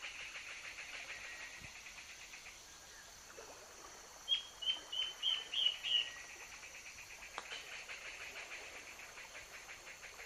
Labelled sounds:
Peruvian Warbling Antbird (Hypocnemis peruviana)